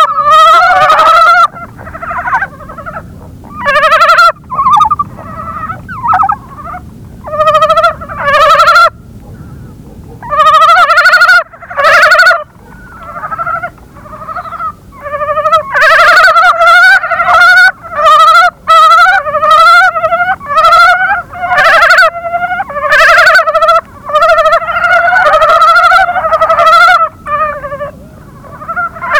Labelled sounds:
Dybovsky's Frog (Rana dybowskii)
- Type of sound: advertisement call